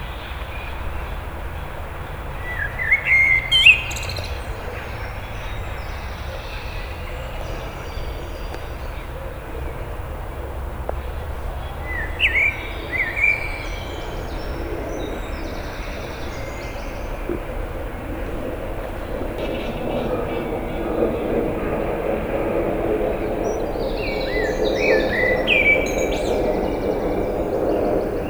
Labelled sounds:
Common Blackbird (Turdus merula)
- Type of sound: song